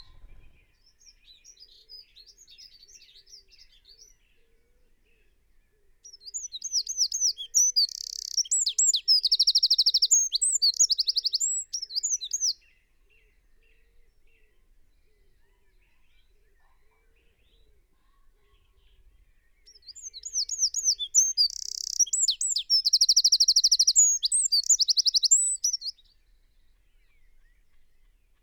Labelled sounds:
Eurasian Wren (Troglodytes troglodytes)
- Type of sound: song